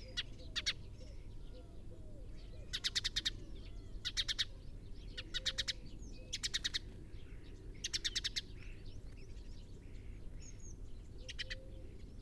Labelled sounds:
Eurasian Tree Sparrow (Passer montanus)
- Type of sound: call